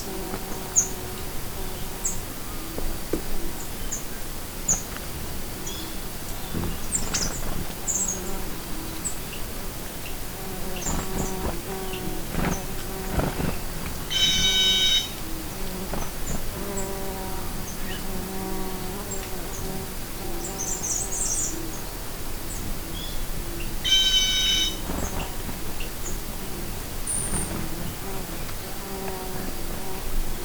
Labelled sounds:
White-eared Solitaire (Entomodestes leucotis)
- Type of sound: song